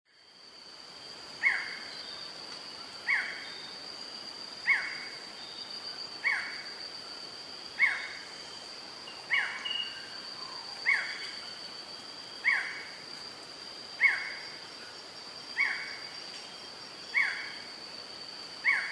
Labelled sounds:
Barred Forest Falcon (Micrastur ruficollis)
- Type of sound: song
- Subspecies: zonothorax
- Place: Bosque Protector Colonso, Tena, Napo, Ecuador
- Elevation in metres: 1100
- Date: 2011-12-10 09:00